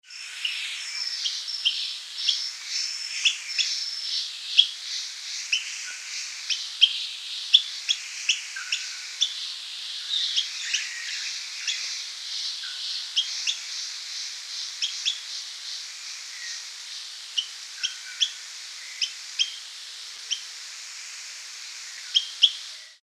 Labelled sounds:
Eared Pygmy Tyrant (Myiornis auricularis)
- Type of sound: song
- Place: Mbaracayu, Aguara nu, Canindeyu, Paraguay
- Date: 1999-12-09